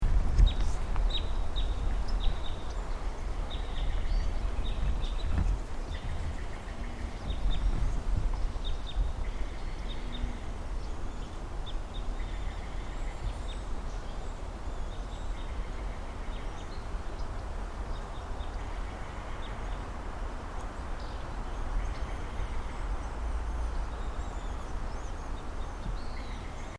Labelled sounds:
Red Crossbill (Loxia curvirostra)
- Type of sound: call
- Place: Truckee, Nevada County, California, United States
- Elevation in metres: 1800
- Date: 2015-08-01 10:40
- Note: Male first viewed at top of conifer from the Donner Camp Picnic Area boardwalk over the meadow. At least three other individuals were in the area. Recording not filtered or amplified